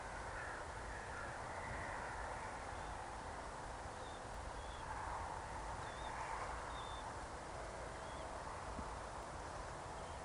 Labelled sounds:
Dunlin (Calidris alpina)
- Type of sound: flight call
- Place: Hochfläche östlich Hochdorf an der Enz bei Ludwigsburg, Baden-Württemberg, Germany
- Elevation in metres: 340
- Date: 2020-09-29 07:45
- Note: Mindestens ein Vogel (anhand Rufe eher zwei oder mehr) rufend nach Nordwesten durchziehend